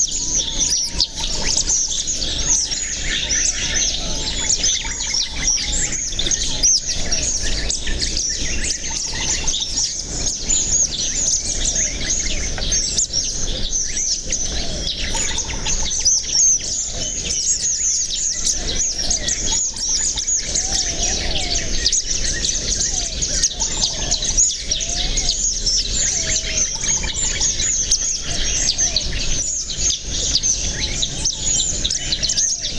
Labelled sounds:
Striped Flowerpecker (Dicaeum aeruginosum)
- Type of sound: call
- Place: Zigzag Road, Palawan, MIMAROPA, Philippines
- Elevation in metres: 30
- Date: 2016-02-22 06:47
- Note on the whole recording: The recording is made at the forest edge in a fruiting tree with loads of small white fruits. More than 50 Striped Flowerpeckers were feeding in the tree and the recorded calls are from several different individuals